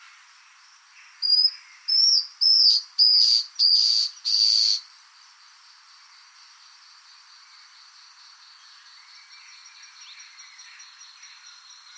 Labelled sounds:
Scaled Antbird (Drymophila squamata)
- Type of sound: song
- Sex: male
- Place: Green Trail, Reserva Ecológica de Guapiaçu, RJ, Brazil
- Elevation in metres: 170
- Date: 2015-11-25 07:00